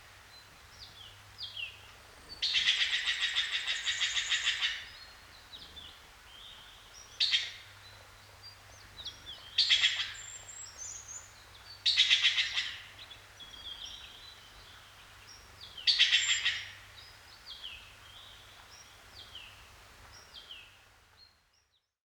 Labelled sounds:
Yellow-billed Blue Magpie (Urocissa flavirostris)
- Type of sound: call